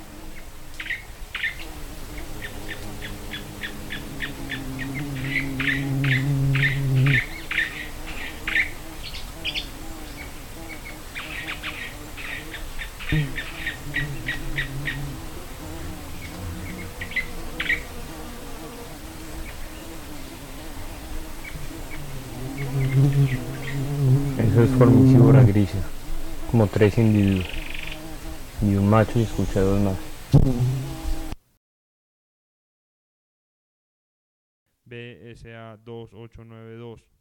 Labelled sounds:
Southern White-fringed Antwren (Formicivora grisea)